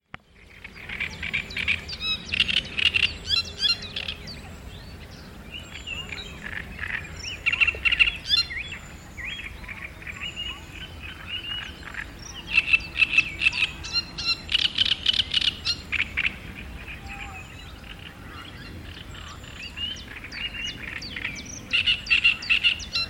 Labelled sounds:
Great Reed Warbler (Acrocephalus arundinaceus)
- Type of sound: song
- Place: Berlin, Berlin, Germany
- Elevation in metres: 70
- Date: 2014-05-01 00:00